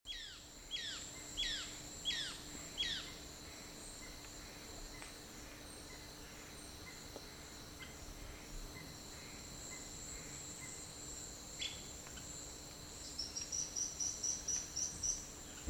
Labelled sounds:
Ochre-bellied Flycatcher (Mionectes oleagineus)
- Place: PNN Chiribiquete, cunaré- Amú, Colombia
- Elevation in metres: 350
- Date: 2001-01-02